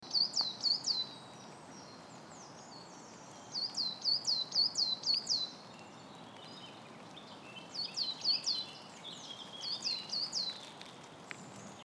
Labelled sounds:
Coal Tit (Periparus ater)
- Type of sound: song
- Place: St Margaret's Rd, Prestwich, Manchester, United Kingdom
- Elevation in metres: 103
- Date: 2016-04-29 13:00
- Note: The recording was made using the ChirpOMatic app. The name of the recordist is not known